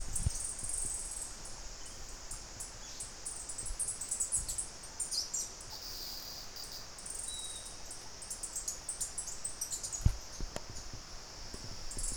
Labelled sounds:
Three-striped Warbler (Basileuterus tristriatus)
- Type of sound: aberrant, call
- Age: adult
- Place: Pueblo Rico, Risaralda, Montezuma trail, Colombia
- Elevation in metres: 1400
- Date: 2020-06-01 10:00